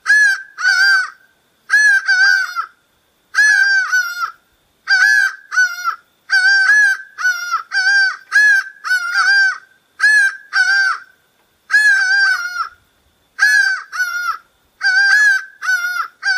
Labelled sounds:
Laughing Falcon (Herpetotheres cachinnans)
- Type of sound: song